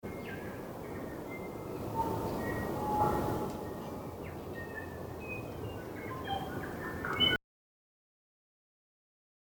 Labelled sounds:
South Island Kokako (Callaeas cinereus)
- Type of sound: call
- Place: Haast, Westland District, West Coast, New Zealand
- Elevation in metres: 60
- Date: 2010-05-26 11:30